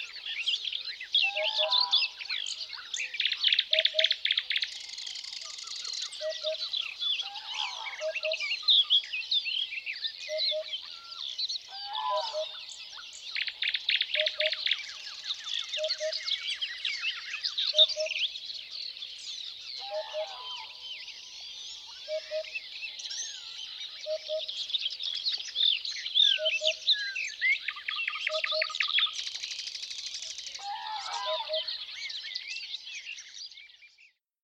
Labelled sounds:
Eurasian Hoopoe (Upupa epops)
- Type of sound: song